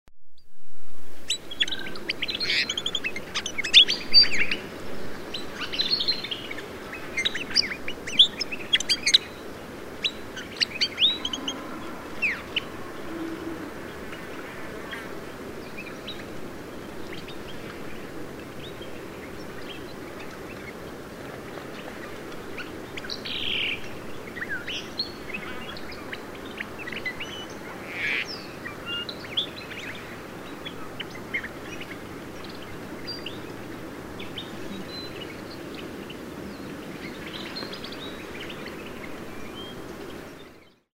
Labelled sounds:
Arabian Golden-winged Grosbeak (Rhynchostruthus percivali)
- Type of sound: call, song
- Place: Ayn Hamran, Dhofar, Oman
- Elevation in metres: 90
- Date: 2014-01-07 09:56
- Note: Bird foraging in the morning sun in top of tree bearing small green fruit, in between singing Recording Equipment: Telinga Pro 7 Stereo Dat Mic, Sounddevices 702